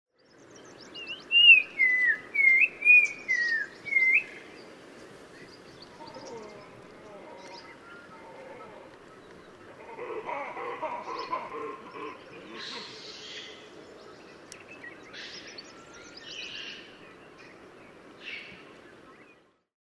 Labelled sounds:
Black-crowned Tchagra (Tchagra senegalus)
- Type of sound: song
- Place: Mkhuze Game Reserve, Kwazulu-Natal, South Africa
- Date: 2014-11-03 12:00
- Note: Song and probably also call